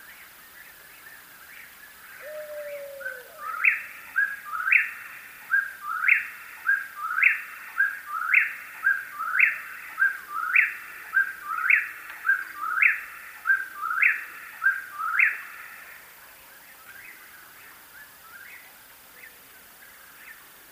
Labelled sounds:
Eastern Whip-poor-will (Antrostomus vociferus)